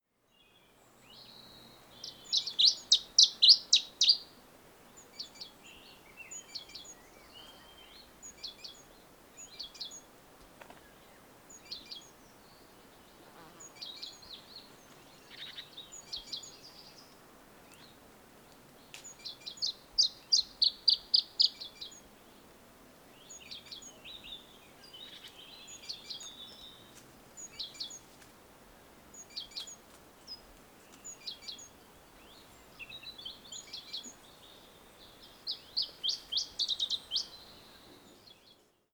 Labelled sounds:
Iberian Chiffchaff (Phylloscopus ibericus)
- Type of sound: song
- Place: Ain Draham, Jendouba, Tunisia
- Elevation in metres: 650
- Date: 2015-05-13 11:30